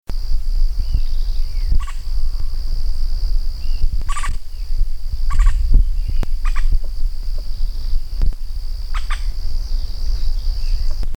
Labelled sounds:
Guayaquil Woodpecker (Campephilus gayaquilensis)
- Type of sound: call
- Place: Mindo, Pichincha, Ecuador
- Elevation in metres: 1300
- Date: 2003-03-10 7:00